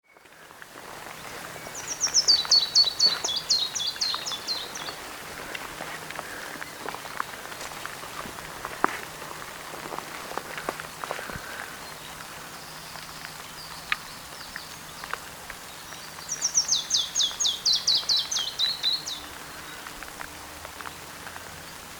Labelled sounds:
Willow Warbler (Phylloscopus trochilus)
- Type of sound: song, mixed song
- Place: Vorpommern-Rügen (near Stralsund), Mecklenburg-Vorpommern, Germany
- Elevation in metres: 10
- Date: 2021-05-02 14:00